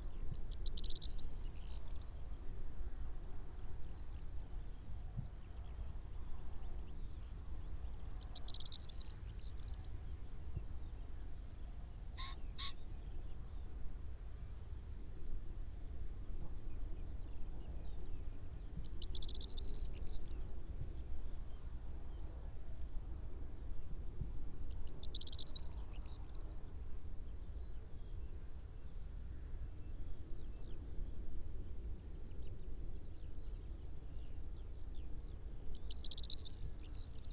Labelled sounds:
Corn Bunting (Emberiza calandra)
- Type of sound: song